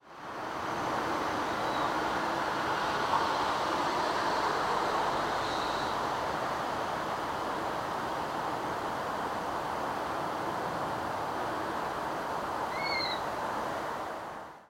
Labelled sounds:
Little Grebe (Tachybaptus ruficollis)
- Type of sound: flight call, nocturnal flight call
- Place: Arrondissement Halle-Vilvoorde (near Linkebeek), Vlaams-Brabant, Vlaams Gewest, Belgium
- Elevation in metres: 40
- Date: 2023-03-28 21:28